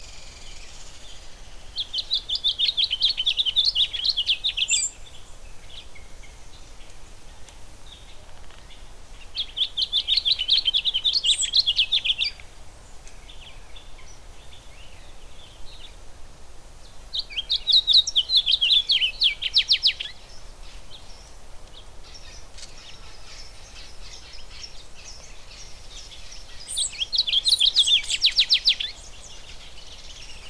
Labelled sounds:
House Finch (Haemorhous mexicanus)
- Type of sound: song
- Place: Monte Alban, Oaxaca, Mexico
- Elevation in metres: 1500
- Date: 2001-03-13 09:00
- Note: ID certainty 100%. (Archiv. tape 122 side A track 21 seq. A)